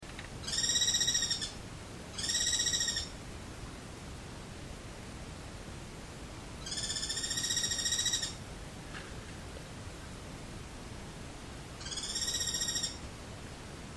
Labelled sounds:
Guira Cuckoo (Guira guira)
- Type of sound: call
- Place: Banhado do Maçarico region, Rio Grande, Rio Grande do Sul, Brazil
- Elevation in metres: 8
- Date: 2012-05-09 08:00
- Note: In small eucalyptus grove in grassland-wetland mosaic